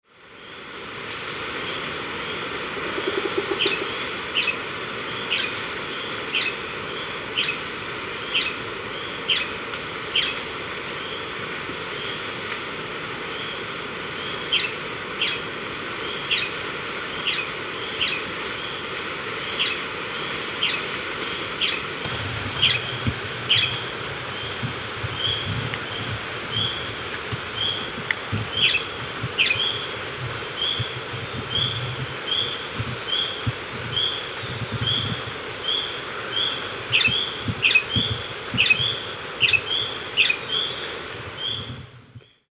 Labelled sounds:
White-whiskered Hermit (Phaethornis yaruqui)
- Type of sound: song
- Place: Esmeraldas: Mache-Chindul Hills: Estación Biológica Jatun Sacha Bilsa, Ecuador
- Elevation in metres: 600
- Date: 1997-02-10 15:45